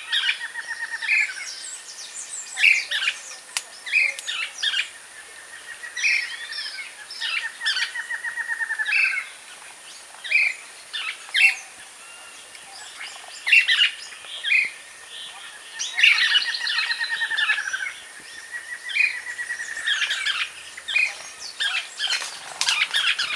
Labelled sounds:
Short-crested Flycatcher (Myiarchus ferox)
- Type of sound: call